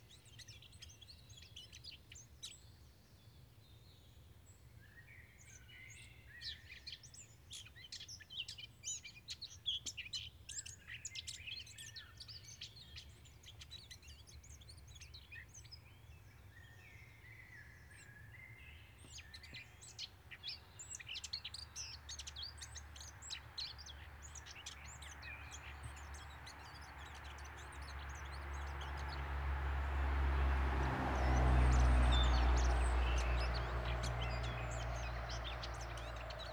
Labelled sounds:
Eurasian Blackcap (Sylvia atricapilla)